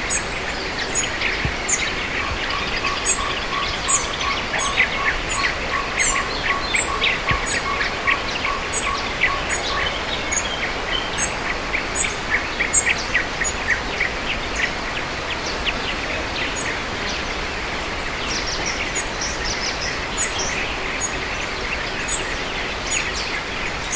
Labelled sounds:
African Dusky Flycatcher (Muscicapa adusta)
- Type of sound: call